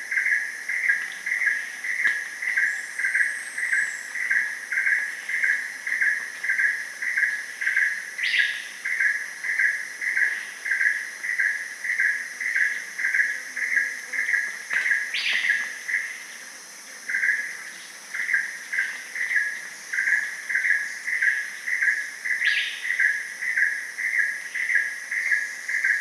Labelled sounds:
Blue-eared Barbet (Psilopogon duvaucelii)
- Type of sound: song